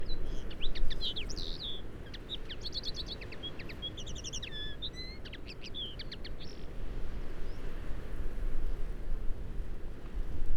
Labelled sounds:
Common Linnet (Linaria cannabina)
- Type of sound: song
- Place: Ryedale District (near West Lutton), North Yorkshire, England, United Kingdom
- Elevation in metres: 100
- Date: 2016-04-06 07:24
- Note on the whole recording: Linnet song ... not filtered ... parabolic ...windy